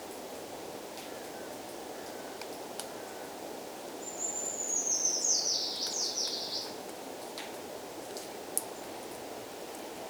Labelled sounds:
Eurasian Treecreeper (Certhia familiaris)
- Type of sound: song
- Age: adult
- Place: Hansmyra, Straumsbukta, Norway
- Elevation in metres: 90
- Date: 2024-03-03 10:00
- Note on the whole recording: Overnighted droprig left for two days 14 mtr up in a treehut in spruce plantation